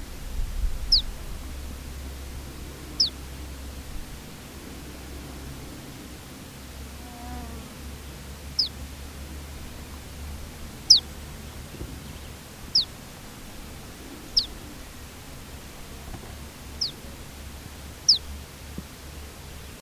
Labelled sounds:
Rufous-collared Sparrow (Zonotrichia capensis)
- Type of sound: call